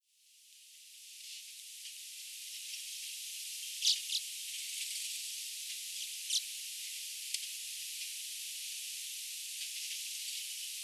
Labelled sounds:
Blue-and-white Swallow (Pygochelidon cyanoleuca)
- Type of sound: flight call
- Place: Arica, Arica, Región de Arica y Parinacota, Chile
- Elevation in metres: 50
- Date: 2019-08-04 11:00